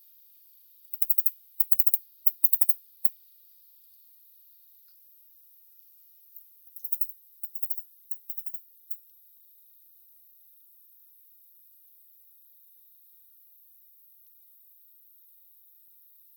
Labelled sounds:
Alpine Saw Bush-cricket (Barbitistes obtusus)